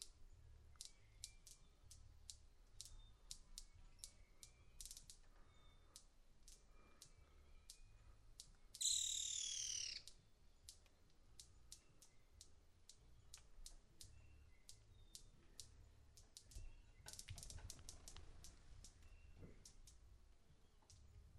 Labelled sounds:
Bronze-olive Pygmy Tyrant (Pseudotriccus pelzelni)
- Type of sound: song